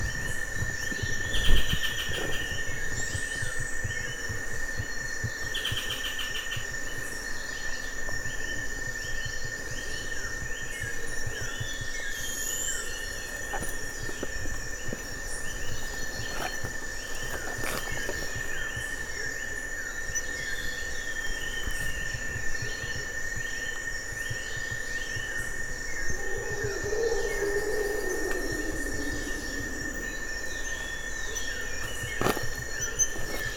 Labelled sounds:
Chiriqui Foliage-gleaner (Automolus exsertus)
- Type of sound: call
- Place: Bosque Del Rio Tigre, Osa Peninsula, Costa Rica
- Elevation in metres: 80
- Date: 2020-03-06 06:00